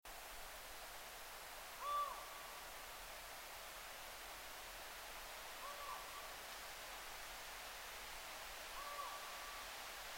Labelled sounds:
Collared Forest Falcon (Micrastur semitorquatus)
- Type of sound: song
- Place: ADAMI, Parque Nacional das Araucárias, Ponte Serrada, Santa Catarina, Brazil
- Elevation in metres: 1115
- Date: 2009-05-23